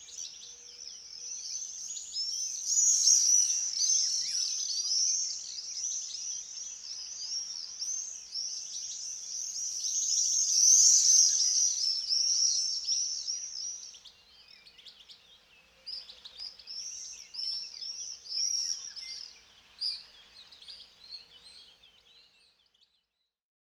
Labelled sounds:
Common Swift (Apus apus)
- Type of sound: flight call